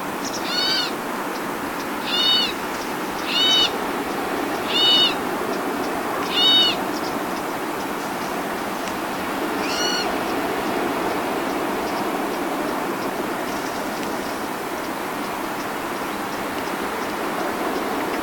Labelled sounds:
Water Rail (Rallus aquaticus)
- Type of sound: alarm call